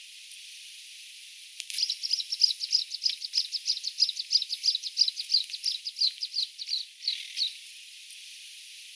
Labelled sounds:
Long-tailed Reed Finch (Donacospiza albifrons)
- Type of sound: song
- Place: Altos de Chipión, San Justo, Córdoba, Argentina
- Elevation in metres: 70
- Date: 2023-08-04 16:30